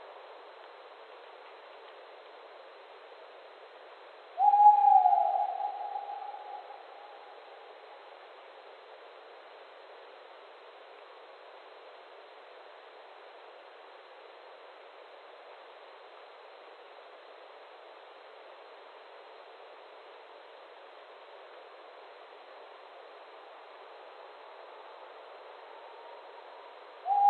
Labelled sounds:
Tawny Owl (Strix aluco)
- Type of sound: song